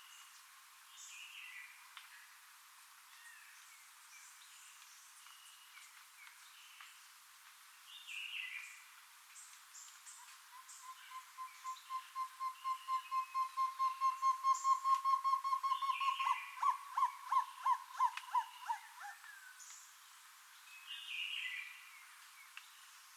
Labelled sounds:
Short-tailed Antthrush (Chamaeza campanisona)
- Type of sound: song